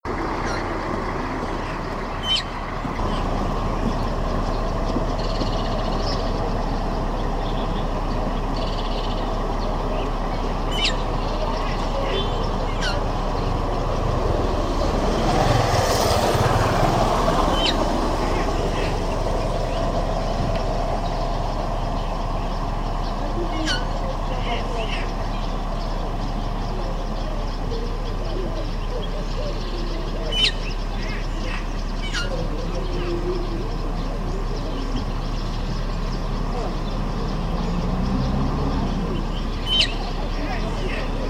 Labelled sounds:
Splendid Starling (Lamprotornis splendidus)
- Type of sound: dawn song
- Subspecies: splendidus
- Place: Masindi Hotel, Masindi, Western Region, Uganda
- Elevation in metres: 1200
- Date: 2018-05-18 05:00
- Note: Dawn calls at the Masindi Hotel, the loud single "eep" notes